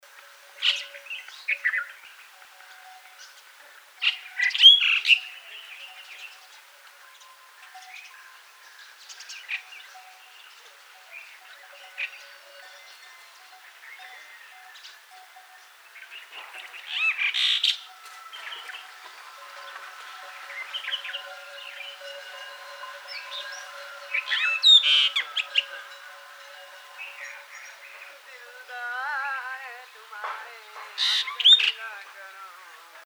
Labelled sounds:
Brahminy Starling (Sturnia pagodarum)
- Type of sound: song
- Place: Mt Abu, Rajasthan, India
- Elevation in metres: 1300
- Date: 2014-01-18 09:42